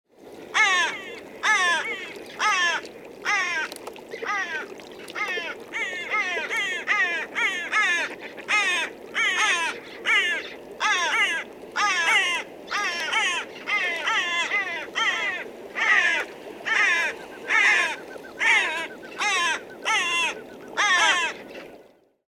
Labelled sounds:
Hooded Crow (Corvus cornix)
- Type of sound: call, flight call
- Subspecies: cornix
- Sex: female, male
- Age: adult
- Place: Gmina Serock (near Serock), Powiat legionowski, Mazowieckie, Poland
- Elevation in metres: 110
- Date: 2021-02-05 08:00